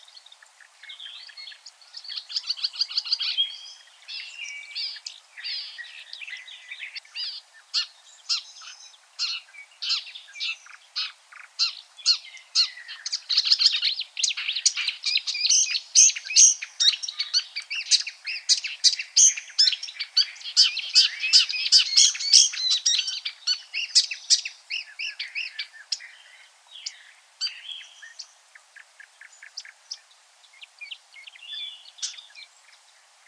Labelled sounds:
Marsh Warbler (Acrocephalus palustris)
- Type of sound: song